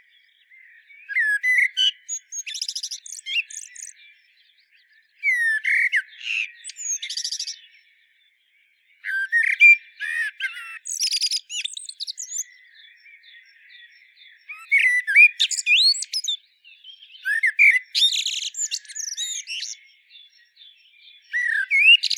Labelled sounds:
Common Blackbird (Turdus merula)
- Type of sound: song